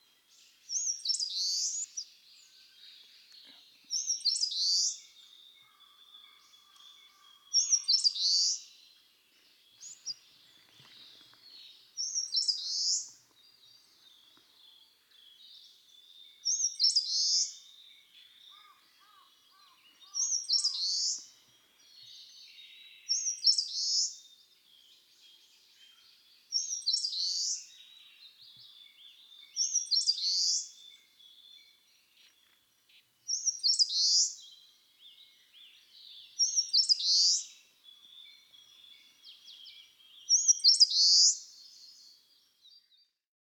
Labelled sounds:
Eastern Crowned Warbler (Phylloscopus coronatus)
- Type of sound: song